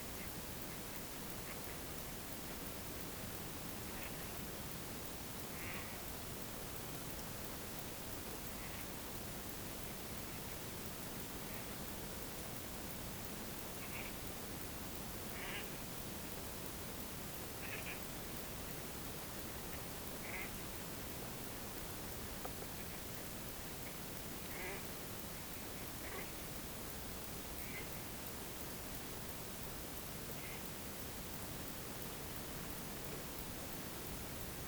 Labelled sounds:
Mallard (Anas platyrhynchos)